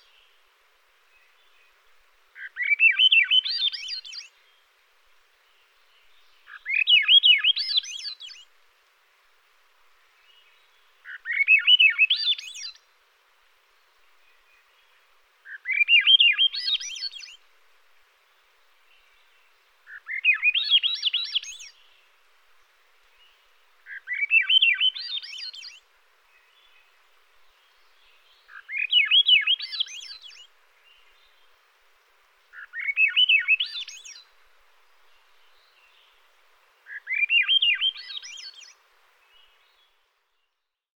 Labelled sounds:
Swainson's Thrush (Catharus ustulatus)
- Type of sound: song